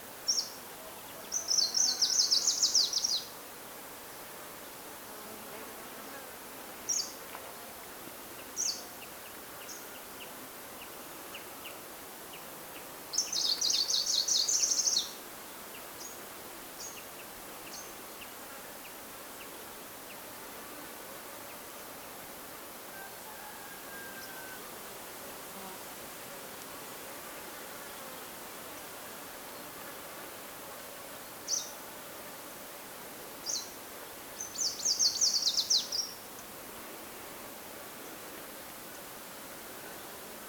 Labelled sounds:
Greenish Warbler (Phylloscopus trochiloides)